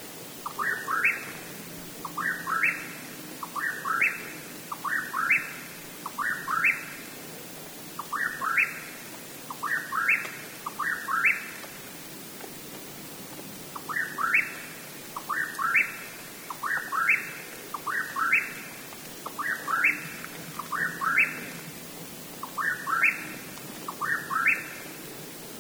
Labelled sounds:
Mexican Whip-poor-will (Antrostomus arizonae)
- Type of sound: song